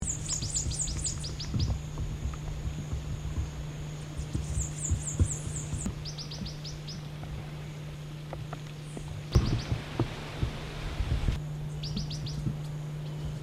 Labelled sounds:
Northern Tufted Flycatcher (Mitrephanes phaeocercus)
- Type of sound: call
- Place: Altos del Maria, Panama
- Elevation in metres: 950
- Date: 2007-01-07 12:00